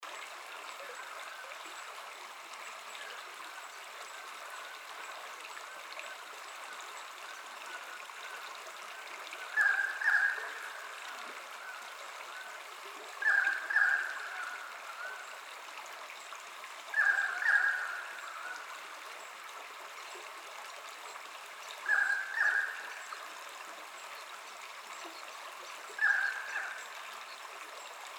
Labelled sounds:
Pied Currawong (Strepera graculina)
- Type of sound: call
- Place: Royal National Park, New South Wales, Australia
- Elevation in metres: 50
- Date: 2014-03-04 19:30
- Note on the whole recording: Two Pied Currawongs calling. Recorded by a stream of the hacking river. Taken from a 13 hour recording. Microphone was deployed around 6.30pm and picked up around 8.00am the following morning